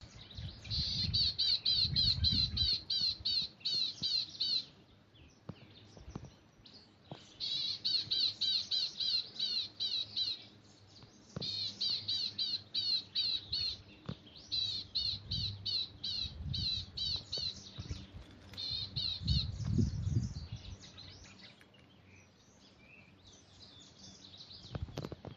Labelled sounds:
Yellow-breasted Apalis (Apalis flavida)
- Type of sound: call
- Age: adult
- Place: Olduvai Gorge, Ngorongoro, Arusha Region, Tanzania
- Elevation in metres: 1500
- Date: 2023-02-28 15:03
- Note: unusual call heard from a bird foraging in bushes